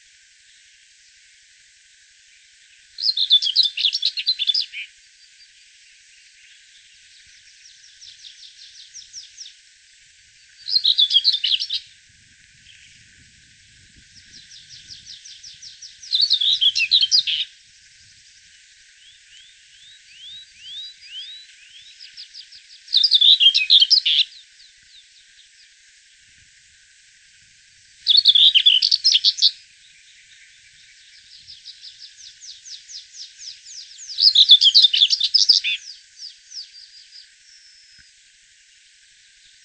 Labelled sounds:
Common Whitethroat (Curruca communis)